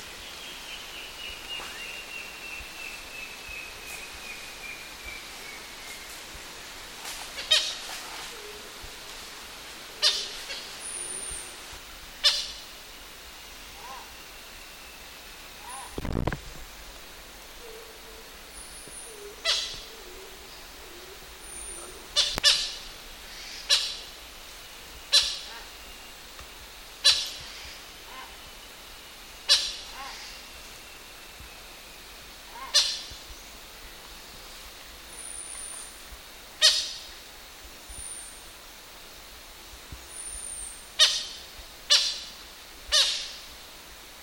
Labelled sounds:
Mindanao Hornbill (Penelopides affinis)
- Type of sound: call